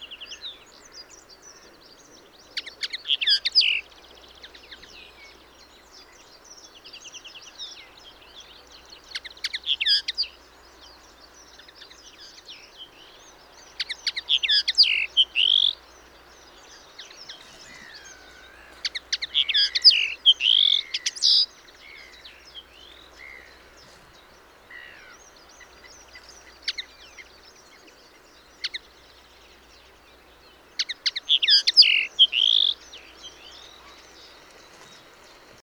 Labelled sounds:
Common Linnet (Linaria cannabina)
- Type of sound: song